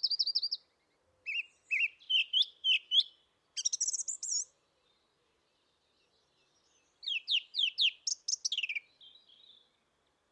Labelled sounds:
Song Thrush (Turdus philomelos)